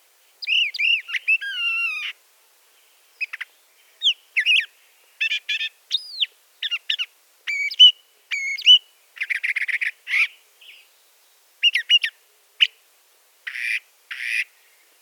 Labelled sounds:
Crissal Thrasher (Toxostoma crissale)
- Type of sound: song